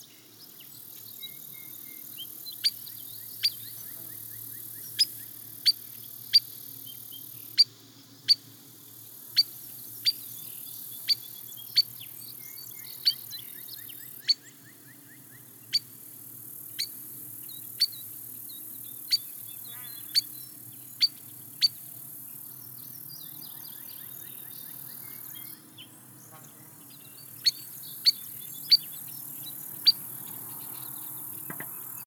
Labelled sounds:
Spotted Sandpiper (Actitis macularius)
- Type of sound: call